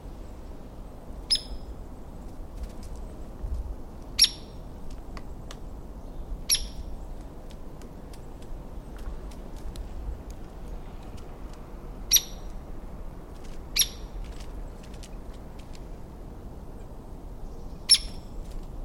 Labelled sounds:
Hairy Woodpecker (Leuconotopicus villosus)
- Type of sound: call, drumming
- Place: Ile Sainte-Hélène, Canada
- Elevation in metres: 10
- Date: 2015-03-31 10:00